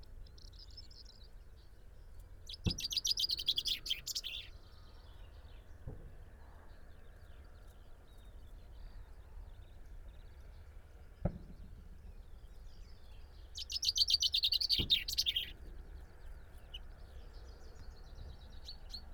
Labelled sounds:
Common Chaffinch (Fringilla coelebs)
- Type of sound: song